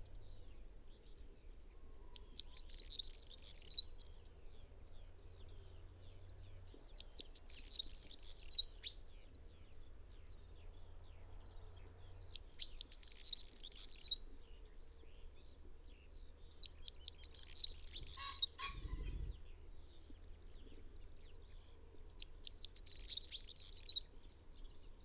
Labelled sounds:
Corn Bunting (Emberiza calandra)
- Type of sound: song